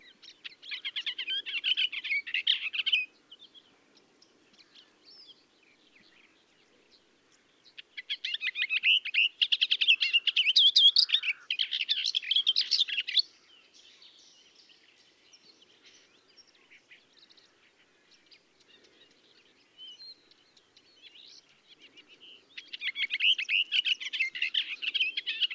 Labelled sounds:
Booted Warbler (Iduna caligata)
- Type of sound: song
- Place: Karaguma, Kazakhstan
- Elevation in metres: 752
- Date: 2011-05-22 08:36